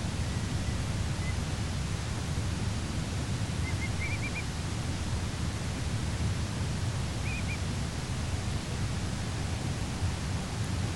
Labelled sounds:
Eurasian Whimbrel (Numenius phaeopus)
- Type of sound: nocturnal flight call